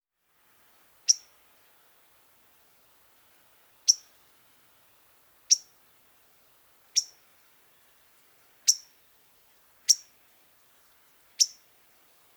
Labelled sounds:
Northern Waterthrush (Parkesia noveboracensis)
- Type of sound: call
- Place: Dairymart Ponds, San Diego County, California, United States
- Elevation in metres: 10
- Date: 2023-10-27 08:48